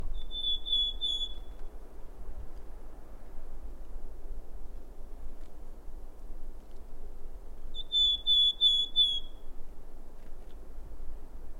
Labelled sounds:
Willow Tit (Poecile montanus)
- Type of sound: song
- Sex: male
- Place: Gmina Zagórz (near Mokre), sanocki, Województwo podkarpackie, Poland
- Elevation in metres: 460
- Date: 2018-03-23 15:00